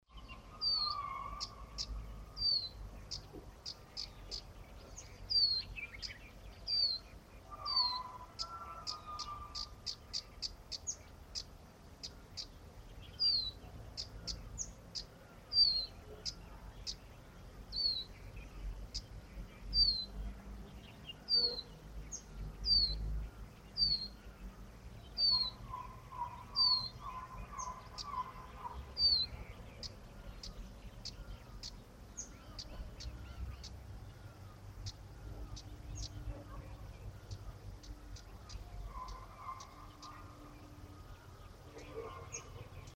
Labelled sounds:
Aberrant Bush Warbler (Horornis flavolivaceus)
- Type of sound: call
- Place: Chaafi, Nainital, Uttarakhand, India
- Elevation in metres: 1300
- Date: 2016-12-01 08:40